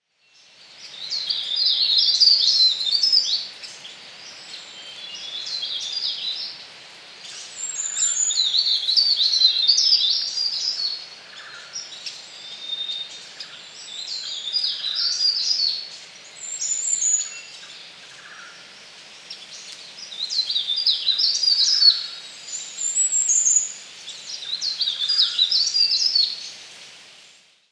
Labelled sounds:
Mountain Leaf Warbler (Phylloscopus trivirgatus)
- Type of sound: song
- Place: Silau Silau trail, Mount Kinabalu, Sabah, Borneo, Malaysia
- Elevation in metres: 1600
- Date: 2011-11-04 08:30